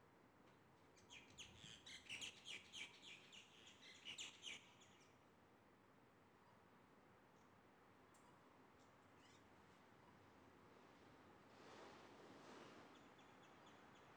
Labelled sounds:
Common Myna (Acridotheres tristis)
- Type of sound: song